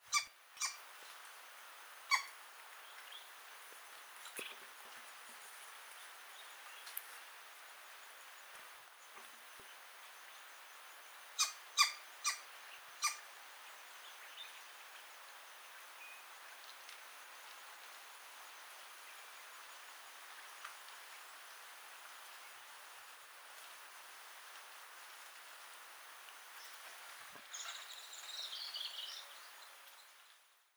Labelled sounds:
Green Wood Hoopoe (Phoeniculus purpureus)
- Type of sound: begging call, call
- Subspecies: guineensis
- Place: Boukiak, Bignona, Casamance, Senegal
- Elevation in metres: 10
- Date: 2019-01-18 12:30
- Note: 2-3 adults and at least one juv. (begging at end of recording)